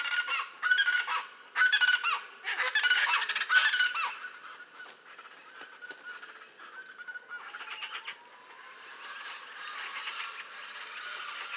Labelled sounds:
Rufous-bellied Chachalaca (Ortalis wagleri)